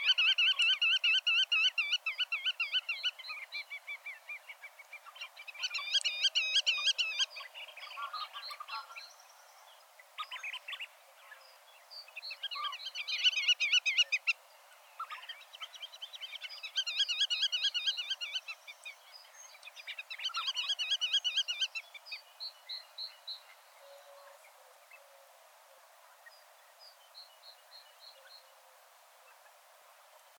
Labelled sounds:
Black-tailed Godwit (Limosa limosa)